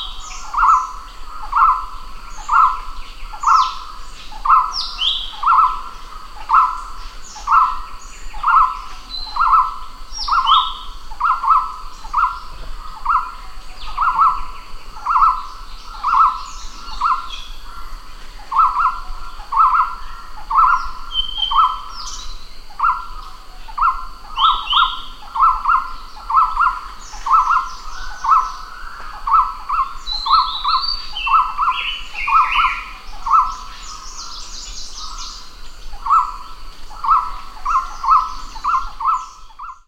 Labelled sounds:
Golden-throated Barbet (Psilopogon franklinii)
- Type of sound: song